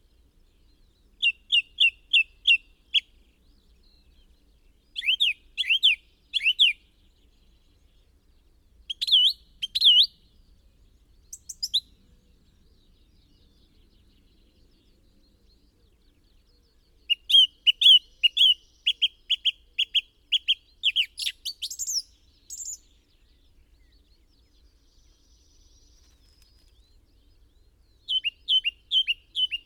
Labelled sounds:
Song Thrush (Turdus philomelos)
- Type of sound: song